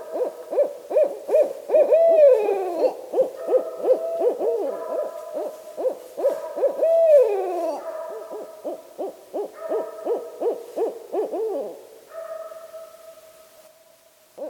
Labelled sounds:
Barred Owl (Strix varia)
- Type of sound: duet